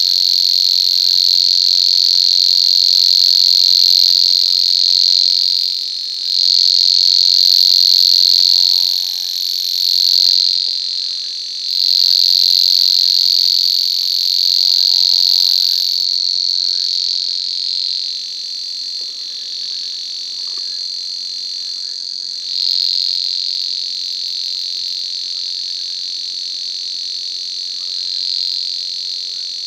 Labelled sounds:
Savi's Warbler (Locustella luscinioides)
- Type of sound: song